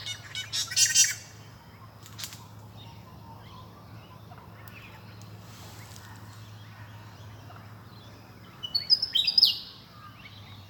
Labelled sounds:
Spangled Drongo (Dicrurus bracteatus)
- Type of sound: song
- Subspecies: bracteatus
- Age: adult
- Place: Albany Creek, Moreton Bay Region, Queensland, Australia
- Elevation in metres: 40
- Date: 2020-10-05 05:41
- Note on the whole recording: also Tusked Frog (Adelotus brevis) calling